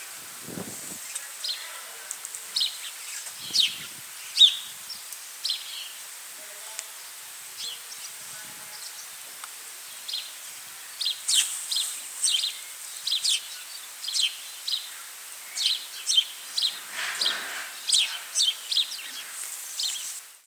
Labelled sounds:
Italian Sparrow (Passer italiae)
- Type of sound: call